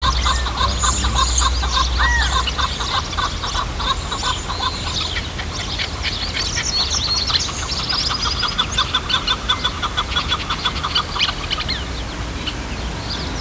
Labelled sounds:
Chukar Partridge (Alectoris chukar)
- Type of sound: call
- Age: adult
- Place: West Wenatchee, Chelan County, Washington, United States
- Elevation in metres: 440
- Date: 2022-06-04 06:41
- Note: Birds were calling from rocks a third of the way up the canyon walls. Recording normalized to -3dB. Beginning and end trimmed to remove noises by the recordist but otherwise no modifications